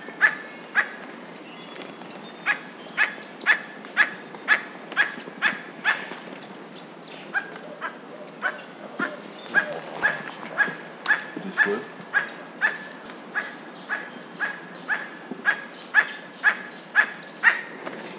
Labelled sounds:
Emerald Toucanet (Aulacorhynchus prasinus)
- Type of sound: song